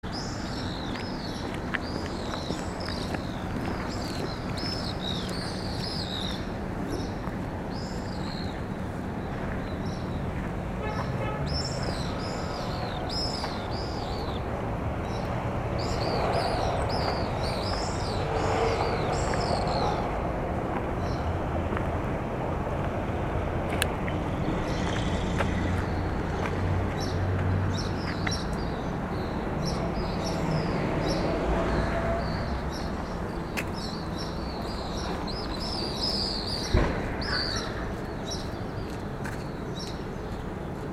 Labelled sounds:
Pacific Swift (Apus pacificus)
- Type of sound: flight call
- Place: Yakutsk, Gorod Yakutsk, Respublika Sakha (Yakutiya), Russian Federation
- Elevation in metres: 100
- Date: 2021-06-02 08:00